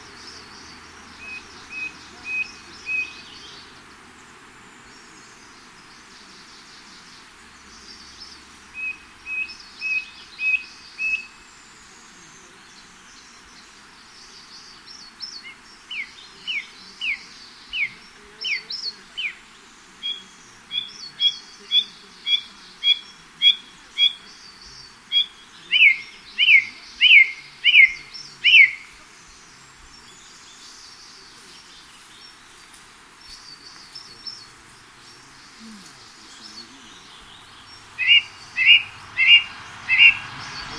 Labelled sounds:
Chestnut Thrush (Turdus rubrocanus)
- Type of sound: song
- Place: Jiuzhaigou, China
- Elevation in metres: 2300
- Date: 2015-05-28 10:00